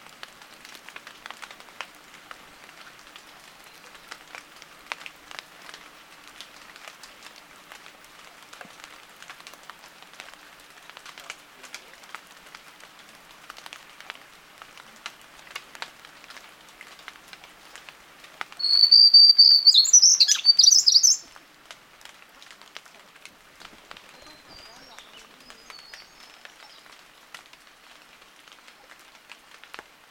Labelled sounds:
Himalayan Shortwing (Brachypteryx cruralis)
- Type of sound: song